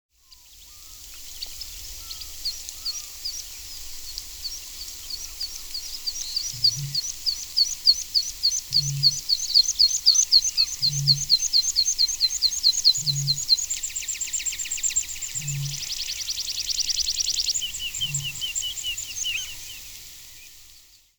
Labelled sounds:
Meadow Pipit (Anthus pratensis)
- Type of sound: song
- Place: Vinderup, Holstebro Municipality, Central Denmark Region, Denmark
- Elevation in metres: 0
- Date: 2024-03-25 10:36